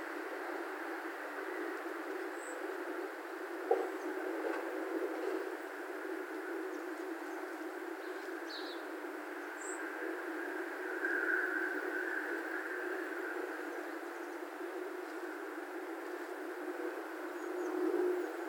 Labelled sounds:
Common Blackbird (Turdus merula)
- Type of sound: call